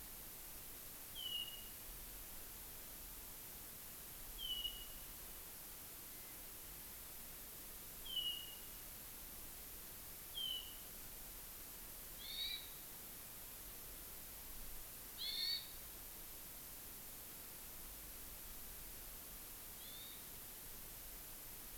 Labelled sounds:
Hermit Thrush (Catharus guttatus)
- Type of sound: alarm call, call
- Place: Division No. 18, Unorganized (near Pinehouse), Division No. 18, Saskatchewan, Canada
- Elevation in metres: 440
- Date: 2018-06-08 22:33